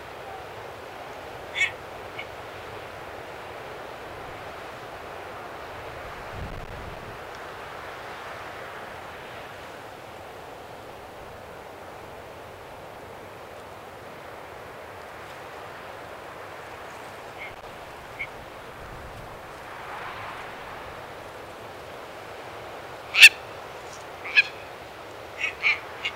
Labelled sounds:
Red-tailed Tropicbird (Phaethon rubricauda)